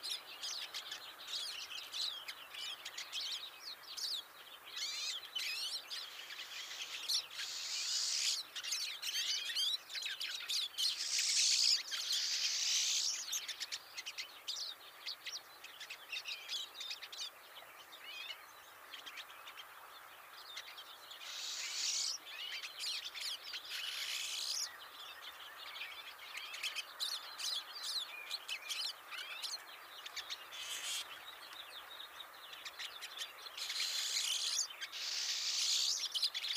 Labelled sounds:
Pine Siskin (Spinus pinus)